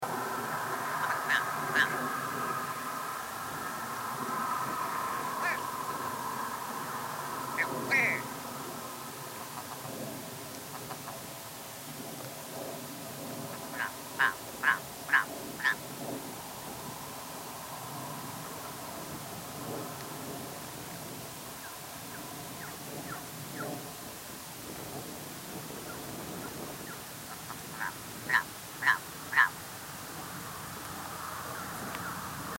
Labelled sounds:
Willow Ptarmigan (Lagopus lagopus)
- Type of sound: call
- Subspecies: scotica
- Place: Hope Woodlands Moor, intersection of Pennine Way and Snake Road, Peak District National Park, England, United Kingdom
- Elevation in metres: 500
- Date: 2014-09-19 18:12
- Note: One bird (part of a larger group of around 20 birds) in in very low roadside shrubs. Weather was incredibly misty. Recording filtered slightly to remove noise of passing cars (as the bird was just along the busy Snake road, this was the only useable part of a larger recording). Recorded with internal microphone of Edirol R09-HR